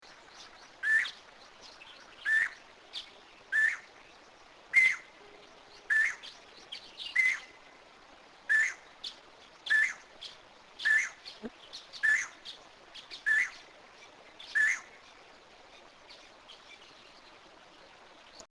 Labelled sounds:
Levaillant's Cuckoo (Clamator levaillantii)
- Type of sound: song
- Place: Botanical Gardens, University of Ghana, Accra, Ghana
- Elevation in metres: 70
- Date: 2013-07-02 07:30